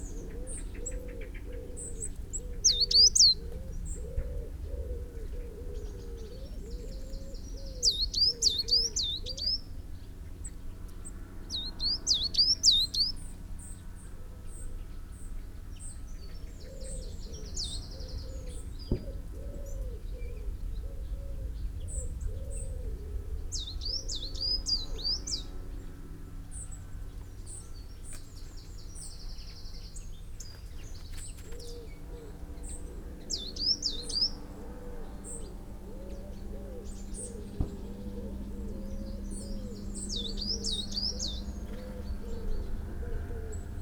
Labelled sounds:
Coal Tit (Periparus ater)
- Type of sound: call, song
- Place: Ryedale District (near East Lutton), North Yorkshire, England, United Kingdom
- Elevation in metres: 90
- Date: 2012-08-04 07:45